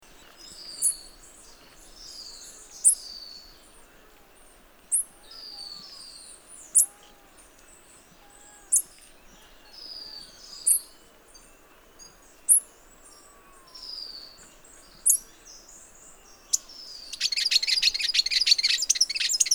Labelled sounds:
Scarlet-bellied Mountain Tanager (Anisognathus igniventris)
- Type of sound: call, song
- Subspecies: igniventris
- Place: Apalla-Andamarca Road, Junin, Peru
- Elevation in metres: 2700
- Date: 2011-09-30 08:00
- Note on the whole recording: natural vocalization; two call types and song from a bird loosely associated with a mixed species flock and singing from the top of a short tree along the road